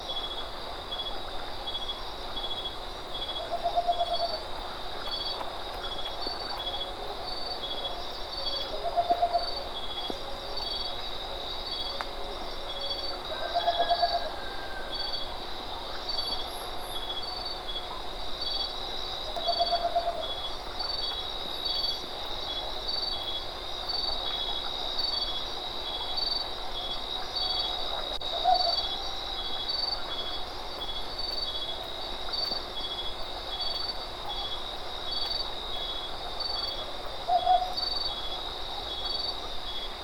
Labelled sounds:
Tropical Screech Owl (Megascops choliba)
- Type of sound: alternative song
- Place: Casa Maria, Carabobo 700 -, Venezuela
- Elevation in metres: 750
- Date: 1997-01-19 05:00